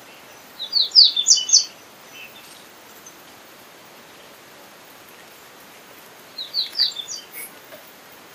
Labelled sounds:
Yellow-bellied Seedeater (Sporophila nigricollis)
- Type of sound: song
- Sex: male
- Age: adult
- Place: Silvânia, Goiás, Floresta Nacional de Silvânia., Brazil
- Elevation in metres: 950
- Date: 2022-03-11 8:27